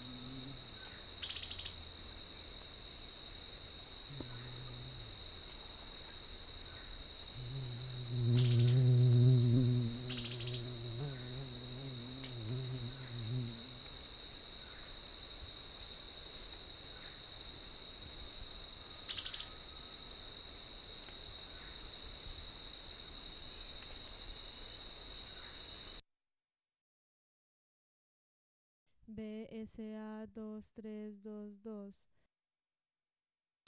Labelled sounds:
Grey-bellied Antbird (Ammonastes pelzelni)
- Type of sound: song